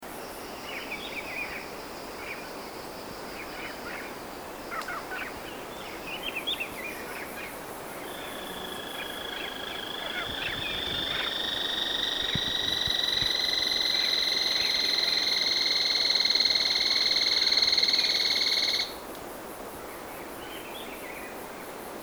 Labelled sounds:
Trilling Tapaculo (Scytalopus parvirostris)
- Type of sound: song
- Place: El Jardin, Peru
- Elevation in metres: 2900
- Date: 2016-10-03 16:00